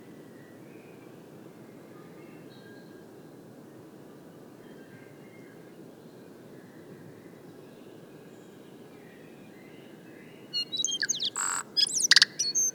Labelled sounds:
Tui (Prosthemadera novaeseelandiae)
- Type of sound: song